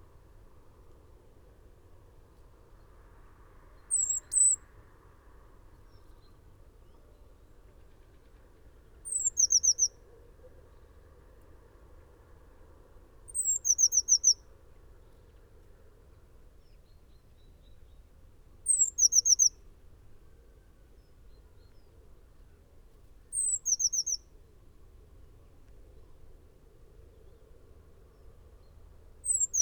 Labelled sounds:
Eurasian Blue Tit (Cyanistes caeruleus)